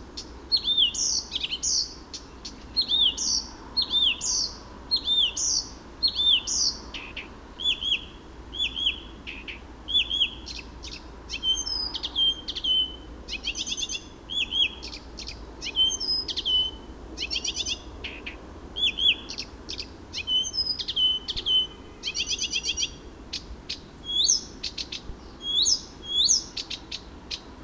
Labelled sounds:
Blyth's Reed Warbler (Acrocephalus dumetorum)
- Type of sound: song